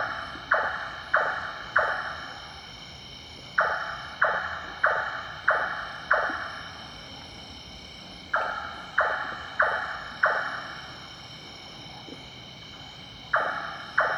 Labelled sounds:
Large-tailed Nightjar (Caprimulgus macrurus)
- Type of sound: song